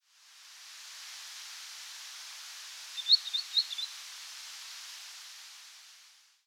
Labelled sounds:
Green Sandpiper (Tringa ochropus)
- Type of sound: flight call
- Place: Amsterdam, Amsterdam, Noord-Holland, Netherlands
- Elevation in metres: 0
- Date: 2019-04-09 00:30